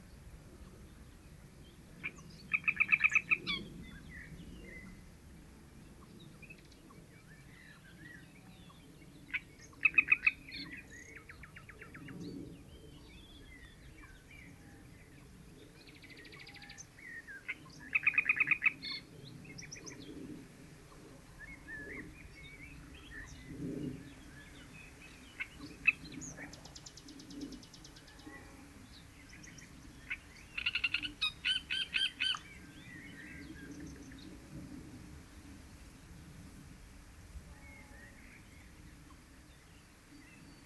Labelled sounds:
Great Reed Warbler (Acrocephalus arundinaceus)
- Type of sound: song
- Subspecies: arundinaceus
- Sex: male
- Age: adult, nestling
- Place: Novovolodymyrivka, Yelanets'kyi district, Mykolaivs'ka oblast, Ukraine
- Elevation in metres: 50
- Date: 2023-06-06 06:30
- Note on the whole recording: Дроздовидная камышевка